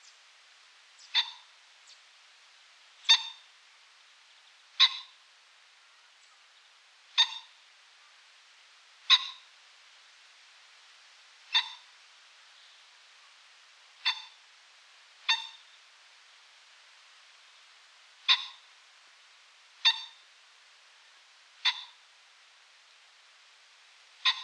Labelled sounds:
Common Pheasant (Phasianus colchicus)
- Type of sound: call